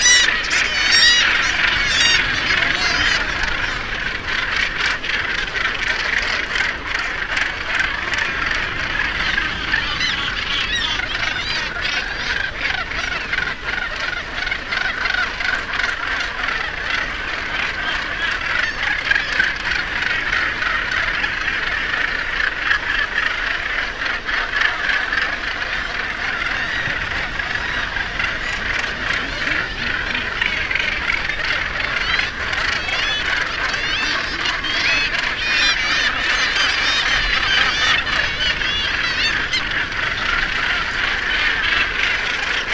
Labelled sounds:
Northern Gannet (Morus bassanus)